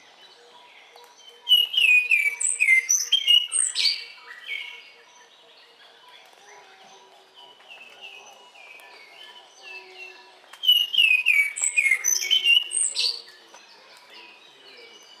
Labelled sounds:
Orange Ground Thrush (Geokichla gurneyi)
- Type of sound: song